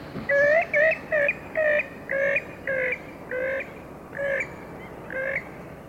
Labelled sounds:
Western Swamphen (Porphyrio porphyrio)
- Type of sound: call
- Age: adult
- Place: Montsià (near Riumar), Tarragona, Catalunya, Spain
- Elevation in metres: 0
- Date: 2023-03-29 19:00